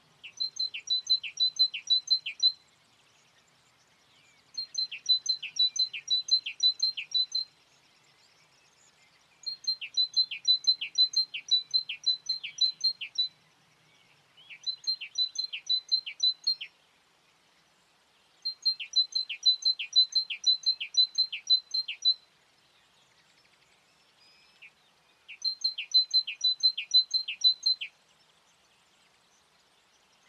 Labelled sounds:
Great Tit (Parus major)
- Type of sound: song